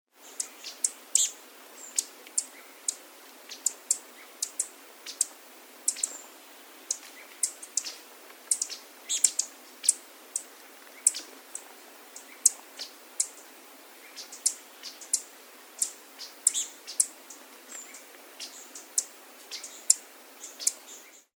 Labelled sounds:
Bay-chested Warbling Finch (Castanozoster thoracicus)
- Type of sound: call
- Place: São José dos Campos-São Paulo, Brazil
- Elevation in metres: 1
- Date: 2011-03-17 10:00